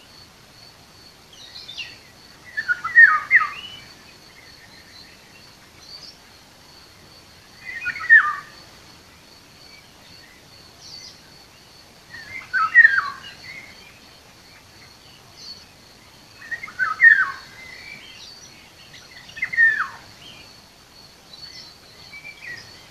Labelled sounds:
Eurasian Golden Oriole (Oriolus oriolus)
- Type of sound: song